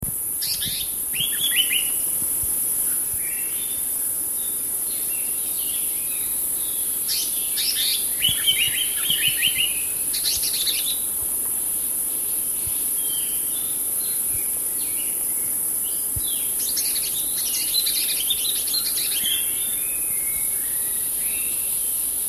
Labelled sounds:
African Paradise Flycatcher (Terpsiphone viridis)
- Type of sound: Song&call
- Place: Ndundulu, Udzungwa Mts, Iringa Region, Tanzania
- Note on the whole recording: Song and call type1